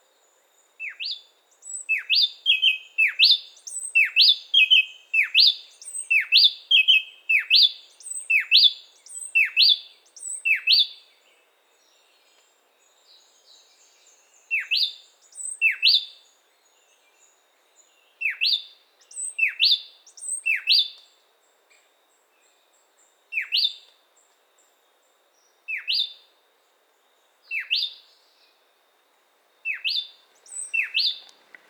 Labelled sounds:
Grey-breasted Wood Wren (Henicorhina leucophrys)
- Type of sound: song
- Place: Ibagué, Tolima, Colombia
- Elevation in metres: 2100
- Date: 2020-07-22 18:30
- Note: same ind. as XC578329